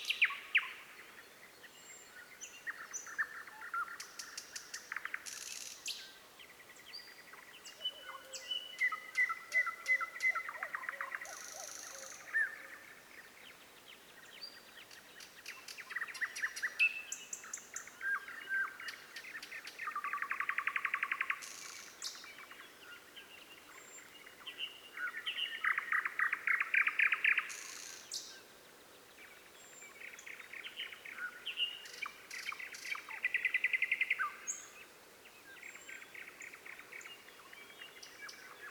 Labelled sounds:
Thrush Nightingale (Luscinia luscinia)
- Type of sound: song